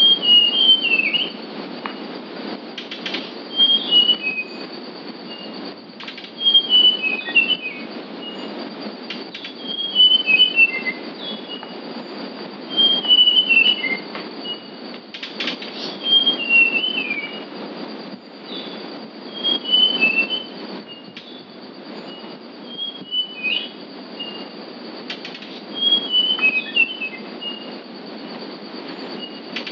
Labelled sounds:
Sulawesi Blue Flycatcher (Cyornis omissus)